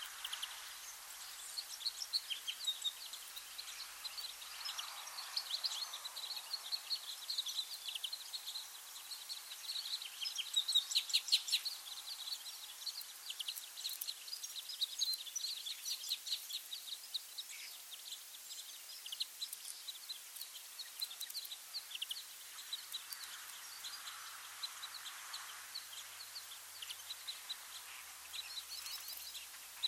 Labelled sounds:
European Greenfinch (Chloris chloris)
- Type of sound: call